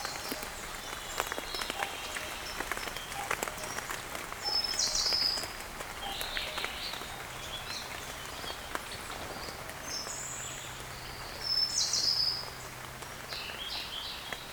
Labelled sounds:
Tristram's Bunting (Emberiza tristrami)
- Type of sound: song